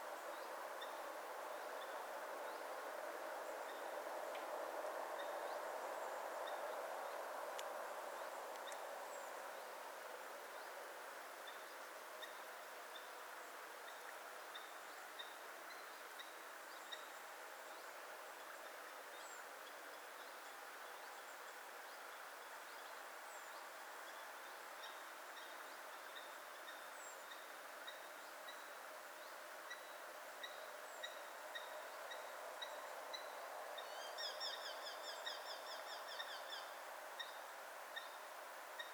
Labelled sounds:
Common Kestrel (Falco tinnunculus)
- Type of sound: call
- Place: Bobingen / Schwettinger -in Bayern, Germany
- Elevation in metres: 500
- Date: 2018-07-30
- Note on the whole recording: in mixed forest ....- sound was trapped - ...for some days there this place background noise..traffic and craft workers the soft high pitched calls e.g. at 0:44 min, 0:48 min., 0:52 min...are probably Spotted Flycatcher, adult[?] near the nest...see begging calls in this place XC467669 ..next day. recording time: between 12,30-19,15 {?} MEZ place: (( KUSApole-west-Woid-UNKE-TOP1!!-AT ))